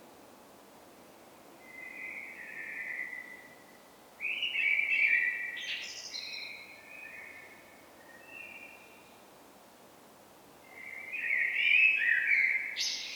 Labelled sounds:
Common Blackbird (Turdus merula)